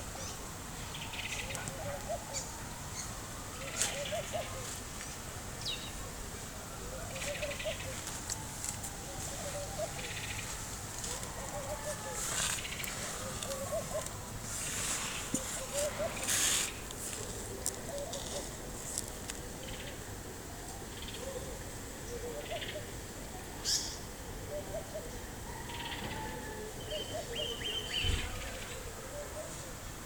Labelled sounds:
African Paradise Flycatcher (Terpsiphone viridis)